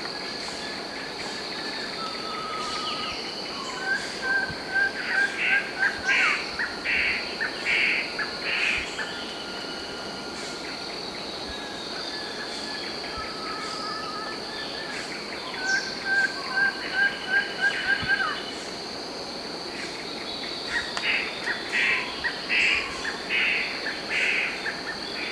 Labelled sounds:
Plain-winged Antshrike (Thamnophilus schistaceus)
- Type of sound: song